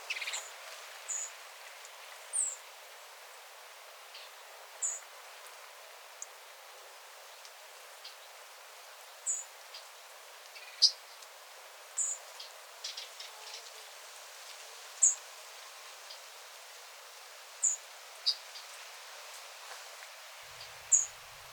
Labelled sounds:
Yellowhammer (Emberiza citrinella)
- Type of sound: begging call, call
- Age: adult, juvenile
- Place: Dourdan, Essonne, Île-de-France, France
- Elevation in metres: 150
- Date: 2013-08-26 12:00
- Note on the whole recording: Birds not seen. Juvenile call to be confirm